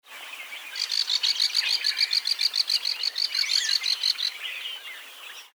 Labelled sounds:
Speckle-breasted Woodpecker (Dendropicos poecilolaemus)
- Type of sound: flight call
- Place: Bunyangabu, Kabarole, Western Region, Uganda
- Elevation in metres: 1300
- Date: 2015-03-04 11:10
- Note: One male calling twice, then reacting to playback. Habitat: shrubland, secondary evergreen forest